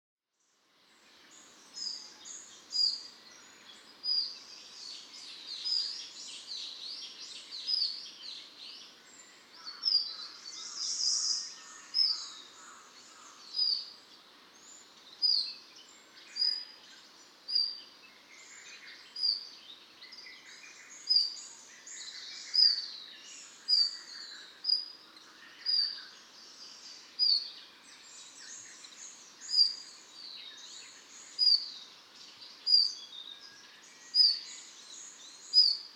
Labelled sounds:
Ijima's Leaf Warbler (Phylloscopus ijimae)
- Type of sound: call
- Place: Tairo-Ike, Miyakejima, Japan
- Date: 2015-05-21 10:00